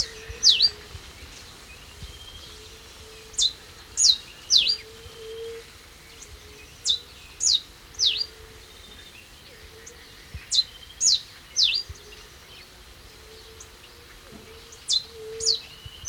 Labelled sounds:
Santa Marta Brushfinch (Atlapetes melanocephalus)
- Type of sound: song